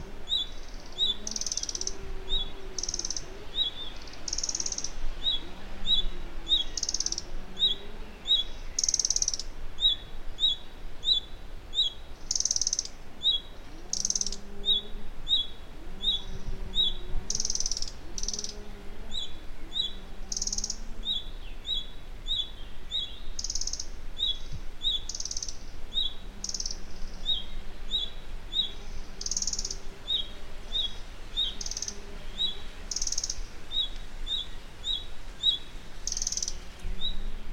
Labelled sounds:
Red-breasted Flycatcher (Ficedula parva)
- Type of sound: alarm call